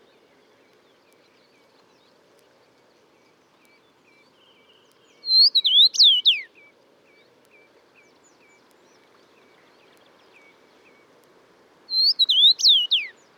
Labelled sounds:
Common Rosefinch (Carpodacus erythrinus)
- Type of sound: song